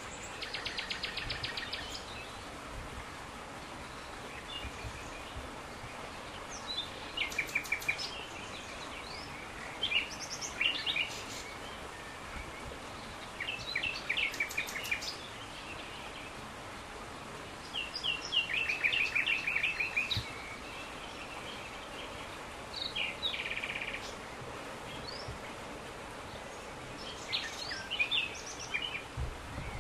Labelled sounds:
Common Nightingale (Luscinia megarhynchos)
- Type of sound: song